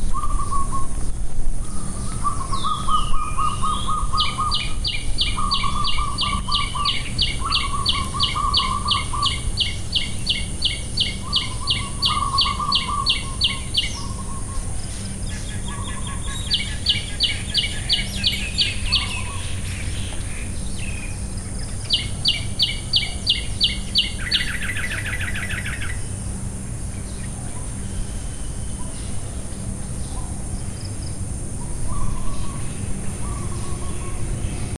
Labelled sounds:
Zebra Dove (Geopelia striata)
- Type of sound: call